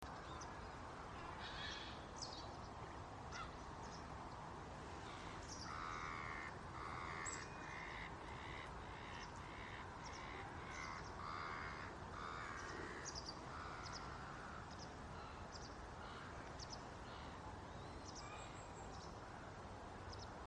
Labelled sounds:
Black-headed Gull (Chroicocephalus ridibundus)
- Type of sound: call
- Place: Margem do Rio Minho, Vila Nova de Cerveira, Viana do Castelo, Portugal
- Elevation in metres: 0
- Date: 2017-11-18 11:46